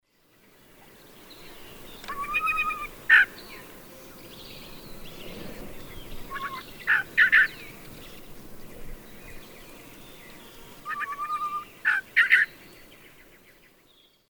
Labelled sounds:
Long-tailed Mockingbird (Mimus longicaudatus)
- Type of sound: subsong
- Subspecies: albogriseus
- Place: Guayas: "Ecuasal", near Salinas, Santa Elena Peninsula, Ecuador
- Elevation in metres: 10